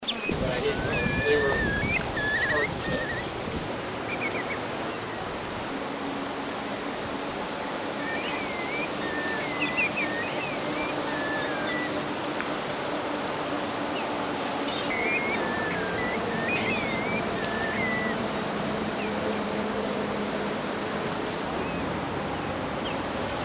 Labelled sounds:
Eurasian Whimbrel (Numenius phaeopus)
- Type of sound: call, song
- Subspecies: hudsonicus
- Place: Costa del Este, Panama City, Panama
- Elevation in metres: 0
- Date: 2009-01-16
- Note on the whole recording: Several birds in the mudflats east of town